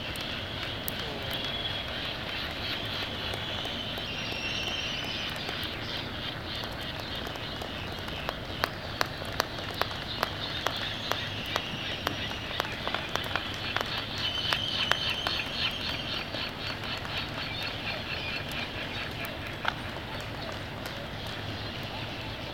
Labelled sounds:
Laysan Albatross (Phoebastria immutabilis)